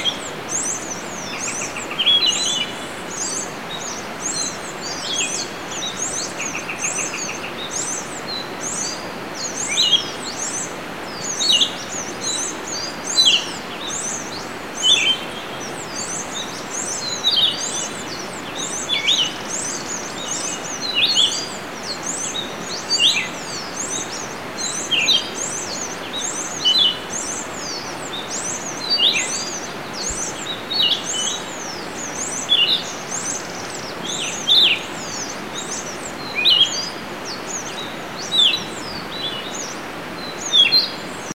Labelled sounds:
Andean Solitaire (Myadestes ralloides)
- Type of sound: song